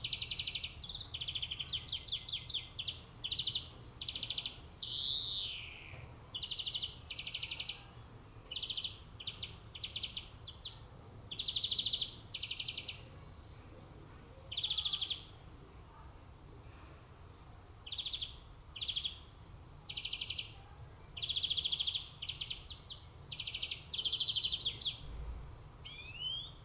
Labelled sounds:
European Greenfinch (Chloris chloris)
- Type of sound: song